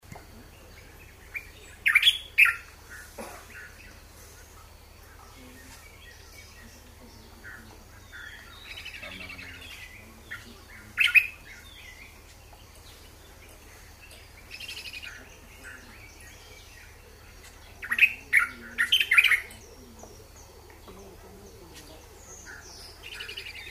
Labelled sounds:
Dark-capped Bulbul (Pycnonotus tricolor)
- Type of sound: song
- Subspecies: tricolor
- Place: Xugana Island, Okavango Delta, Botswana
- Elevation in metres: 1000
- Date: 2011-03-19 06:40